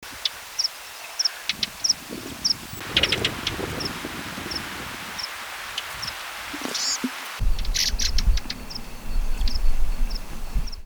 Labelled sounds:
Ring Ouzel (Turdus torquatus)
- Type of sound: alarm call
- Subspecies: torquatus
- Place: Between Bynack Burn and Glen Tilt, Scotland, United Kingdom
- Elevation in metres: 480
- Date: 2003-06-20 19:00
- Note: Alarm calls of a pair with fully fledged young